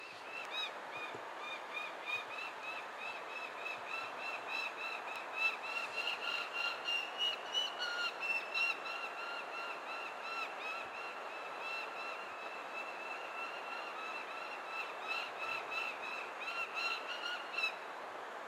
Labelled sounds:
Lanner Falcon (Falco biarmicus)
- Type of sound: call
- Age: adult
- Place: Makana Local Municipality, Western District, Eastern Cape, South Africa
- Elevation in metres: 180
- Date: 2020-11-07 09:30
- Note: Two adults and one large juvenile were flying around. Not sure which of the 3 was calling like this while flying around near their nest on a cliff face